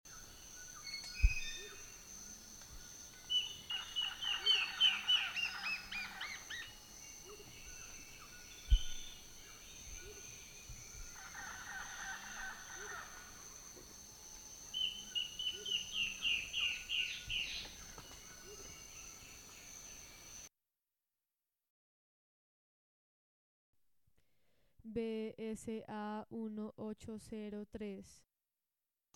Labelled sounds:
Imeri Warbling Antbird (Hypocnemis flavescens)
- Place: PNN Chiribiquete, mesay Alto, Colombia
- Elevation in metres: 350
- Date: 2000-01-01